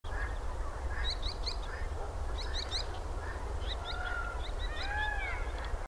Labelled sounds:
Common Kestrel (Falco tinnunculus)
- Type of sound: flight call
- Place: espartinas, sevilla, andalucía, Spain
- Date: 2017-01-20